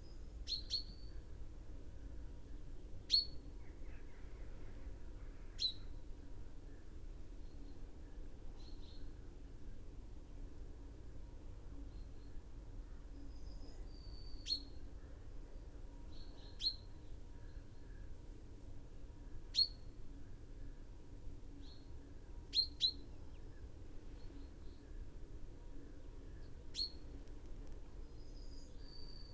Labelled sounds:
Common Chaffinch (Fringilla coelebs)